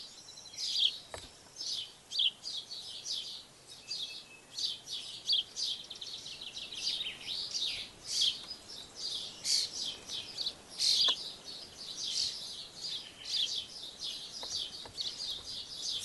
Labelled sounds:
House Sparrow (Passer domesticus)